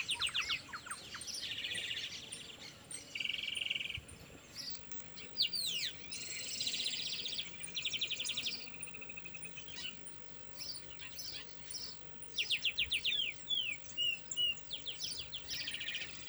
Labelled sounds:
Unicolored Blackbird (Agelasticus cyanopus)